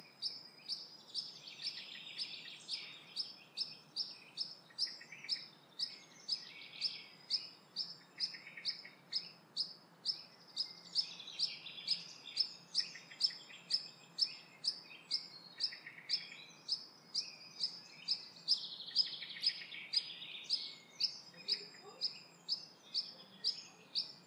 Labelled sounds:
European Pied Flycatcher (Ficedula hypoleuca)
- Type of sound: call
- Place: Landkreis Dahme-Spreewald (near Heidesee), Brandenburg, Germany
- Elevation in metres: 40
- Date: 2022-04-14 13:51